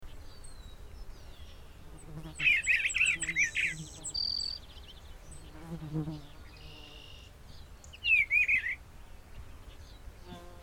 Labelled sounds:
Eastern Bluebird (Sialia sialis)
- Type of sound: song
- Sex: male
- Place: Finger Lakes National Forest, New York, United States
- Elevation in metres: 550
- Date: 2018-06-16 07:00